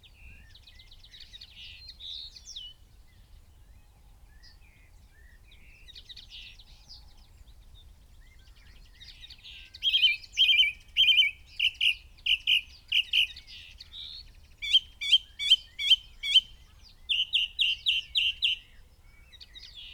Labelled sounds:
Song Thrush (Turdus philomelos)
- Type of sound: song